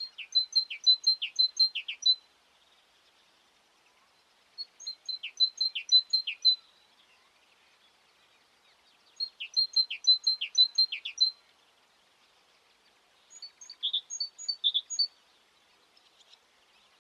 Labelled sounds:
Great Tit (Parus major)
- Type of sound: song